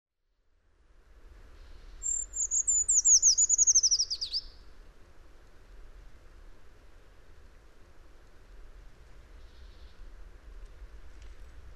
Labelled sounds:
Eurasian Treecreeper (Certhia familiaris)
- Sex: male
- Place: Gmina Leoncin (near Stare Polesie), nowodworski, mazowieckie, Poland
- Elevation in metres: 70
- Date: 2018-03-30 18:00